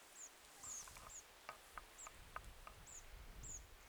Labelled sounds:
Olive-backed Pipit (Anthus hodgsoni)
- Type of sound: flight call
- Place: Ouessant, Finistère, Bretagne, France
- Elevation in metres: 20
- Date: 2018-10-23 18:20